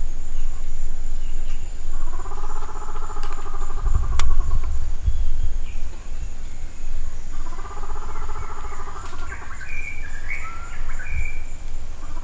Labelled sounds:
Germain's Peacock-Pheasant (Polyplectron germaini)
- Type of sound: call